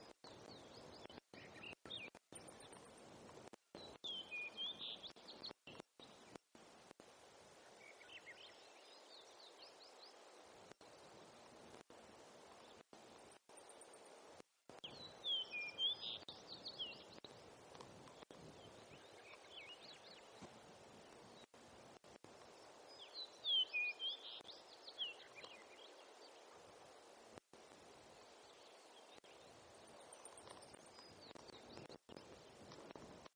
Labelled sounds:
Blackpoll Warbler (Setophaga striata)
- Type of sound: song